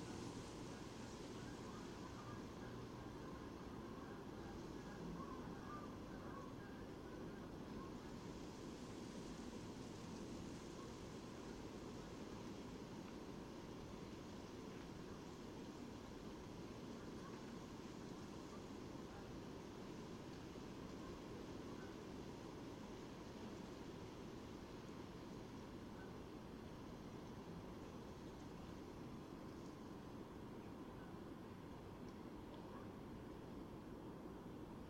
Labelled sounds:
Canada Goose (Branta canadensis)
- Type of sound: nocturnal flight call